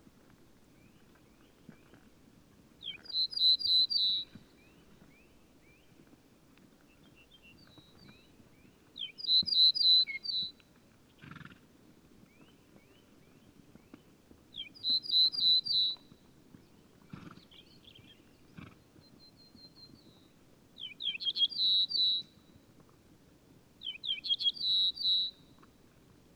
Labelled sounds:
Ortolan Bunting (Emberiza hortulana)
- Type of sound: song